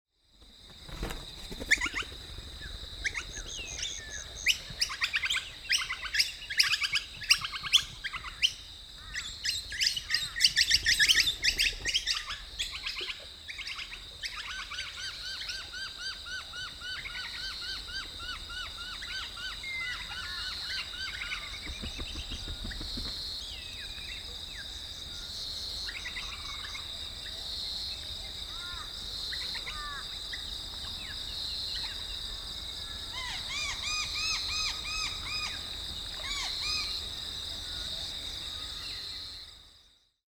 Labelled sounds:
Noisy Miner (Manorina melanocephala)
- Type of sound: call
- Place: Nuga Nuga National Park, Queensland, Australia
- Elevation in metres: 280
- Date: 2022-01-30 08:30